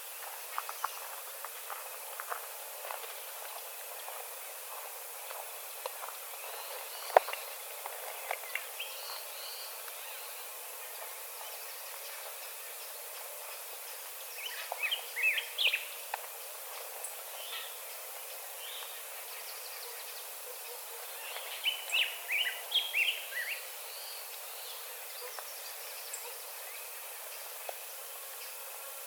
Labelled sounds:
Black-headed Grosbeak (Pheucticus melanocephalus)
- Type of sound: song